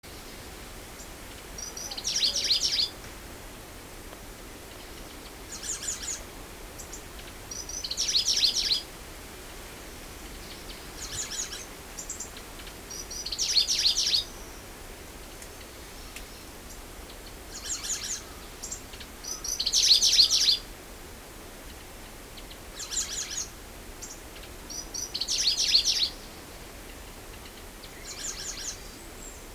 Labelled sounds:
Styan's Grasshopper Warbler (Helopsaltes pleskei)
- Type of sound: call, song
- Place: Khasanskiy rayon, Primorskiy kray, Russian Federation
- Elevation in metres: 40
- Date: 2016-06-20 08:30